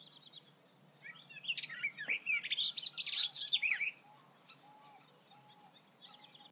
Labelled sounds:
Barred Warbler (Curruca nisoria)
- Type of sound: song
- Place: Oder-Spree (near Storkow (Mark)), Brandenburg, Germany
- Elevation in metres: 40
- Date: 2021-05-11 05:07
- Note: the same bird as XC647251